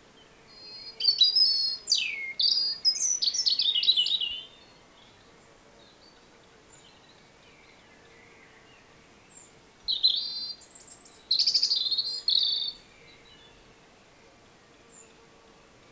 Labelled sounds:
European Robin (Erithacus rubecula)
- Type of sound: song